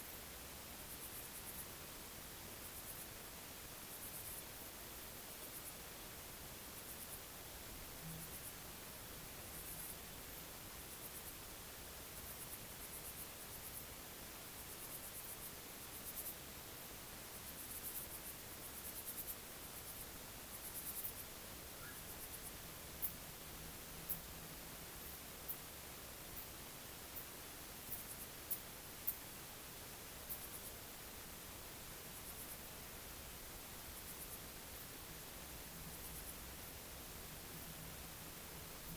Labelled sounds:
Black-crowned Night Heron (Nycticorax nycticorax)
- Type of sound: nocturnal flight call